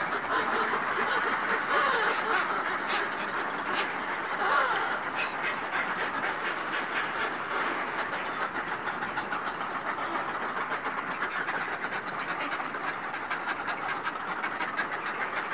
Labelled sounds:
Northern Fulmar (Fulmarus glacialis)
- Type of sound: song